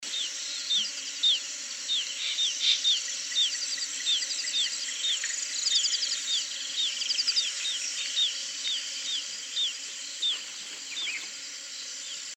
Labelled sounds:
Locust Finch (Paludipasser locustella)
- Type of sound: flight call
- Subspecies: uelensis
- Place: Kalwelwa (delta), Northwestern Province, Zambia
- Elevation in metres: 1400
- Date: 2021-12-12